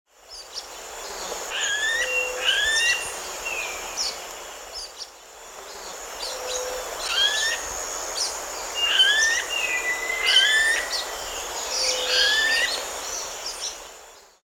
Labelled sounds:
Smooth-billed Ani (Crotophaga ani)
- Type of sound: alarm call
- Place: Esmeraldas: Playa de Oro, village and vicinity, Río Santiago, Ecuador
- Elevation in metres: 60
- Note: Moore et al. 2013: Bird Sounds of Ecuador DVD Flock. Interval between 2nd and 3rd call shortened